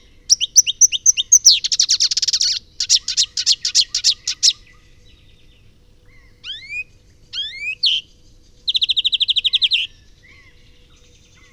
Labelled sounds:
Marsh Warbler (Acrocephalus palustris)
- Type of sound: song